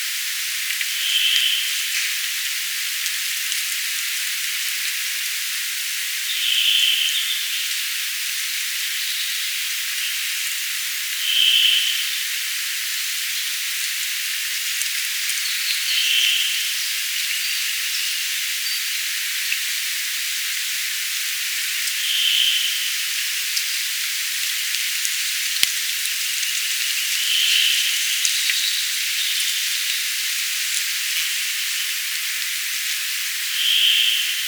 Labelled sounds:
Brambling (Fringilla montifringilla)
- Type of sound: call
- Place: Baikal Ringing Station, Tankhoy, Irkutsk, Russian Federation
- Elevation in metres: 440
- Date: 2018-06-09 12:08